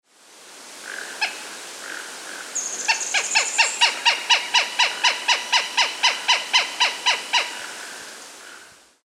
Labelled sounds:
Bicolored Hawk (Accipiter bicolor)
- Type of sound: song
- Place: Acambuco, Tartagal, Salta, Argentina
- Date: 2005-05-10